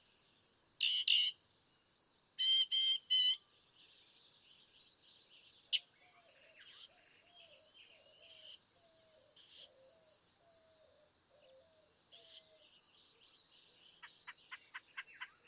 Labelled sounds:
Northern Mockingbird (Mimus polyglottos)